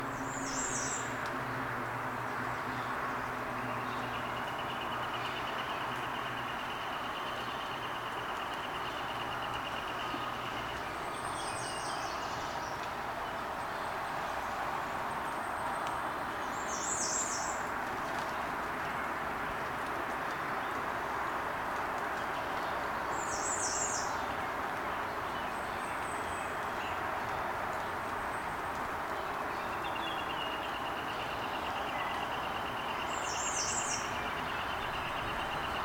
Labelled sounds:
Bay-breasted Warbler (Setophaga castanea)
- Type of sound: song
- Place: Yard, Croton, New York, United States
- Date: 2018-05-17 11:30
- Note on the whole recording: Migrant